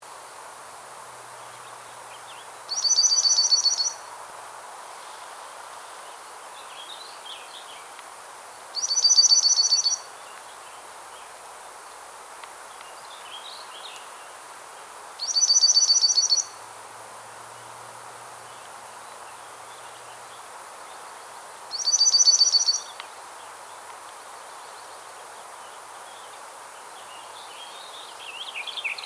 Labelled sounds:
Dark-eyed Junco (Junco hyemalis)
- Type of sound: song
- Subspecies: oreganus
- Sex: male
- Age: adult
- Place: Hope Valley, Alpine County, California, United States
- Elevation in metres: 2200
- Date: 2023-06-24 13:00
- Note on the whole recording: About 10m away in pine forest on edge of meadow